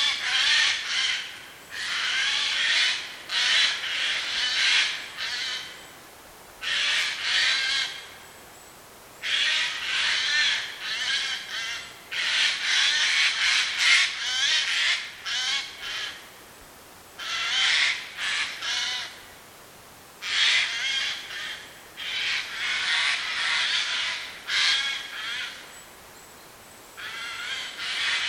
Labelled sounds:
Eurasian Jay (Garrulus glandarius)
- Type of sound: alarm call